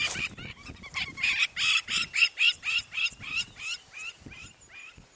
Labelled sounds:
Crowned Lapwing (Vanellus coronatus)
- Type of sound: alarm call, flight call
- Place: Ol Pajeta Conservancy, Laikipia, Kenya
- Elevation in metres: 1800
- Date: 2015-05-02 17:30